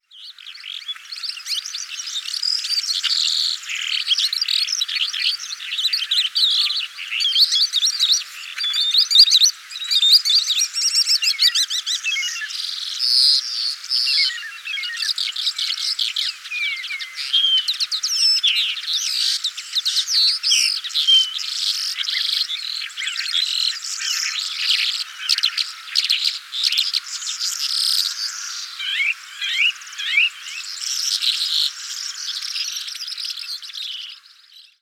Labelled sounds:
Calandra Lark (Melanocorypha calandra)
- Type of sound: song
- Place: Tarifa, Spain
- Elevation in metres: 30
- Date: 2015-03-28 12:00